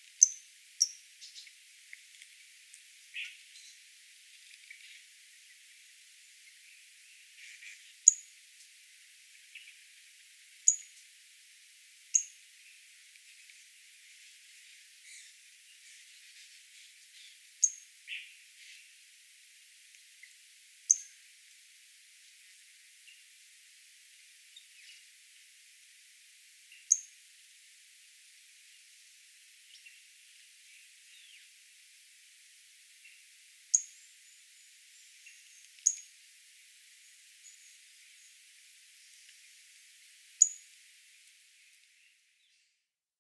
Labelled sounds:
Sharp-billed Treehunter (Heliobletus contaminatus)
- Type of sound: call
- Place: Itatiaia National Park. Agulhas Negras road, Brazil
- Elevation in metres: 1800
- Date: 2015-12-17 14:35